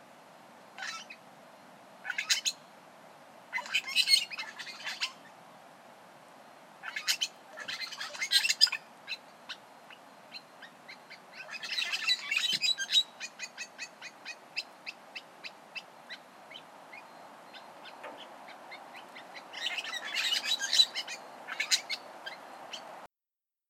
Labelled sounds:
Gurney's Sugarbird (Promerops gurneyi)
- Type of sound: call